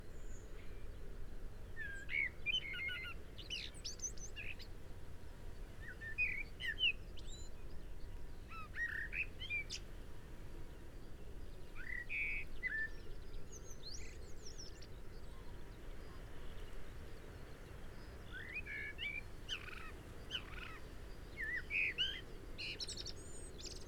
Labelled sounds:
Common Blackbird (Turdus merula)
- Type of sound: song
- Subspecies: merula
- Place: Ryedale District, (near Helperthorpe), North Yorkshire, England, United Kingdom
- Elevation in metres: 80
- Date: 2019-03-22 05:42